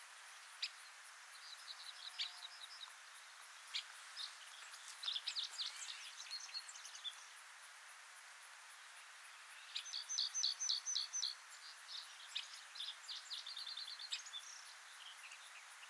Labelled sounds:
White-winged Woodpecker (Dendrocopos leucopterus)
- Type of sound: call